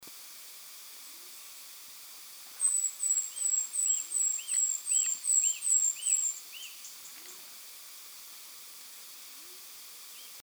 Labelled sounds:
Hylocitrea (Hylocitrea bonensis)
- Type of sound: song
- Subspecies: bonensis
- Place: Wolo, Kolaka Regency, South East Sulawesi, Indonesia
- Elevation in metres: 2270
- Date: 2018-09-20 13:41